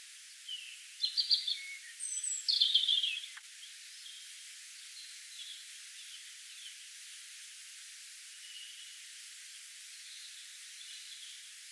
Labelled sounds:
European Robin (Erithacus rubecula)
- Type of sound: song